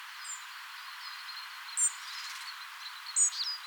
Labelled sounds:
Hawfinch (Coccothraustes coccothraustes)
- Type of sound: call
- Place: Baikal Ringing Station, Tankhoy, Irkutsk, Russian Federation
- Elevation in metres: 440
- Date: 2018-05-17 06:05